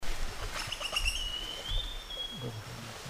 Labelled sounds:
Northern Schiffornis (Schiffornis veraepacis)
- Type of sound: song
- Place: Chan Chich lodge, Belize
- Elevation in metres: 140
- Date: 2019-03-07 17:09